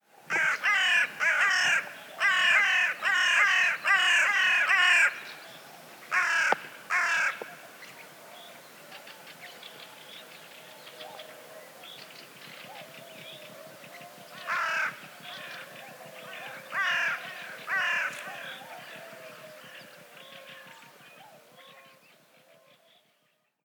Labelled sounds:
Hooded Crow (Corvus cornix)
- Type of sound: flight call
- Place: Haeska, Matsalu National Park, Estonia
- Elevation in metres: 10
- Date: 2017-04-07 06:13